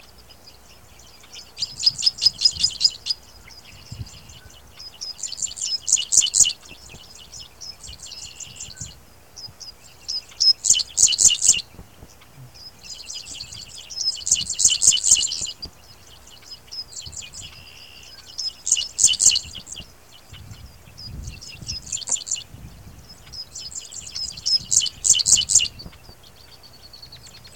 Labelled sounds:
Dickcissel (Spiza americana)